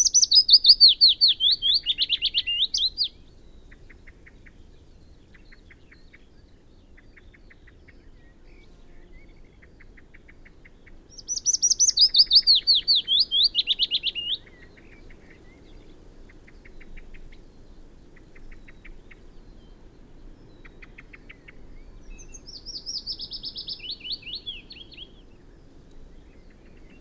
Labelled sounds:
Willow Warbler (Phylloscopus trochilus)
- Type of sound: song